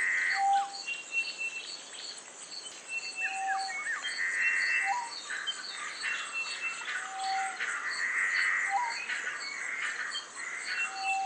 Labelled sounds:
Turati's Boubou (Laniarius turatii)
- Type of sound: song